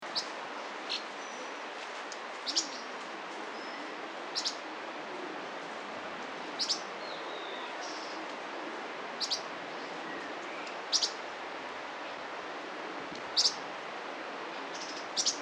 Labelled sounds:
Huet's Fulvetta (Alcippe hueti)
- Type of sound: call, contact calls
- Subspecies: hueti
- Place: Hong Kong, Tai Po District, New Territories, China
- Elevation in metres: 170
- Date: 2017-11-24 09:19
- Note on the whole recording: group of 4 birds moving through the trees by a stream feeding